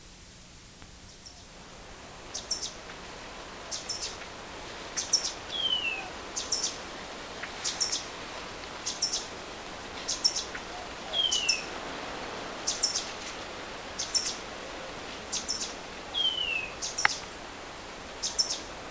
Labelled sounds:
Lesser Violetear (Colibri cyanotus)
- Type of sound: song
- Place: Sonsón, Antioquia, Vereda San Francisco, Cerro de las Palomas, Páramo de Sonsón, Colombia
- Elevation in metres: 2800
- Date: 2010-01-06 07:10